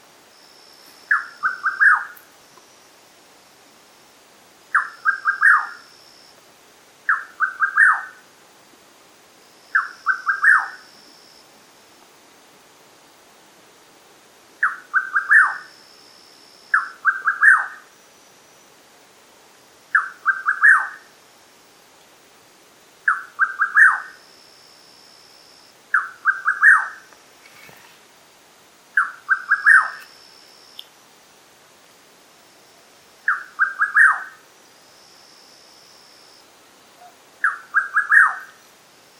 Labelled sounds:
Rufous Nightjar (Antrostomus rufus)
- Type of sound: song
- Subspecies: rufus
- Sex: male
- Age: adult
- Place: Santa Rita do Novo Destino, Goiás, Chácara Jayrson, Brazil
- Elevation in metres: 500
- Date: 2022-05-01 6:02